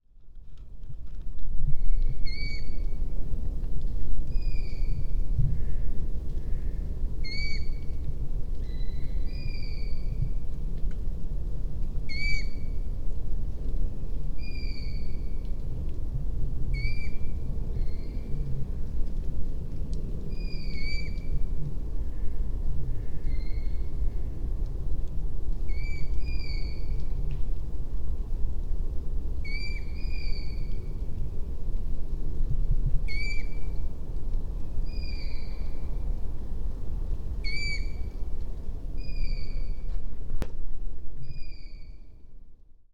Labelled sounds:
Long-eared Owl (Asio otus)
- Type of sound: begging call
- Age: juvenile
- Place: Isle of Wight (near Havenstreet), Isle of Wight, England, United Kingdom
- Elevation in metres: 40
- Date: 2022-05-19 22:20